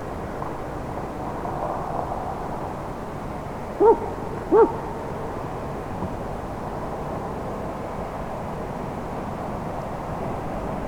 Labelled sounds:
Ural Owl (Strix uralensis)